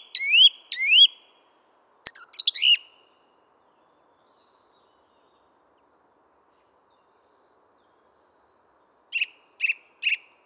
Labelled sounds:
Song Thrush (Turdus philomelos)
- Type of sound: song